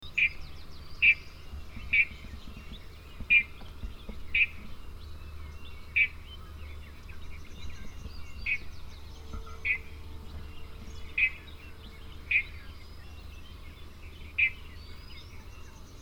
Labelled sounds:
Red-vented Bulbul (Pycnonotus cafer)
- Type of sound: call
- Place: Pale-Velsao, Goa, India
- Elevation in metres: 10
- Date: 2014-12-10 07:30
- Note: This bird was making this call for aprox 3-5 mins consistently sitting on same perch